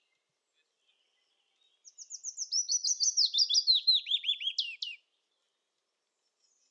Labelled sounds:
Willow Warbler (Phylloscopus trochilus)
- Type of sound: song
- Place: Rochefort-en-Yvelines, Yvelines, Île-de-France, France
- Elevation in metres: 110
- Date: 2020-05-16 21:00